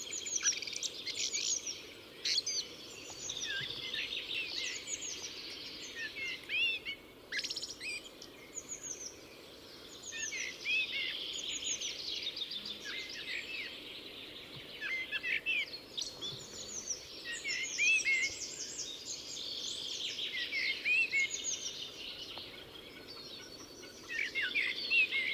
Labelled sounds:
Common Blackbird (Turdus merula)